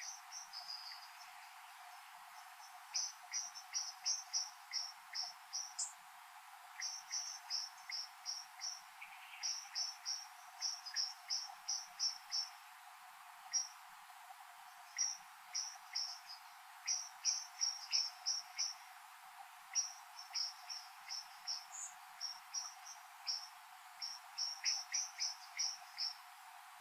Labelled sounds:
Common Blackbird (Turdus merula)
- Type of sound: call